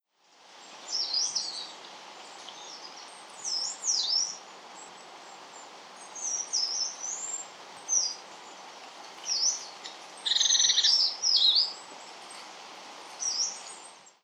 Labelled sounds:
Yellow-browed Warbler (Phylloscopus inornatus)
- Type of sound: call
- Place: Holmögadd, Västerbottens län, Sweden
- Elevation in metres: 0
- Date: 2022-09-25 09:00